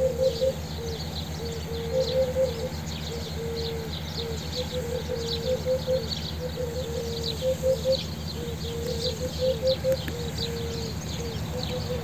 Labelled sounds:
Eurasian Hoopoe (Upupa epops)
- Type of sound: song